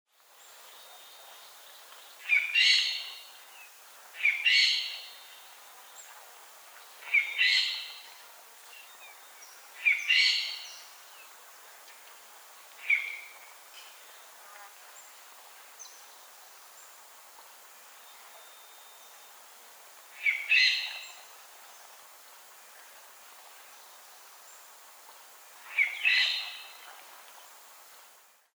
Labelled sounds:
Blue-throated Roller (Eurystomus gularis)
- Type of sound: call
- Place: Budongo Forest, Uganda
- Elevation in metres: 1100
- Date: 2015-03-13 09:04
- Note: Same individual featured in XC290379. Habitat: secondary evergreen forest